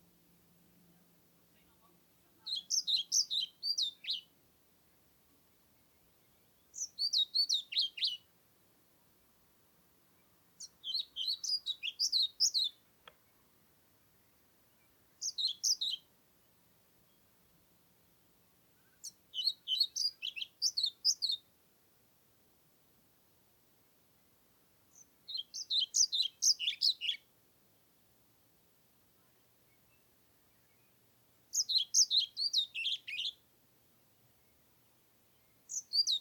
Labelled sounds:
European Pied Flycatcher (Ficedula hypoleuca)
- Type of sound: song